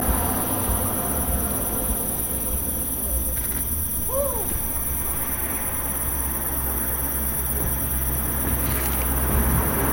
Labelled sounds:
Black-and-white Owl (Strix nigrolineata)
- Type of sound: call
- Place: Reserva Buenaventura (Urna de Buenaventura), Piñas, El Oro, Ecuador
- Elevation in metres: 950
- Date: 2020-02-11 20:08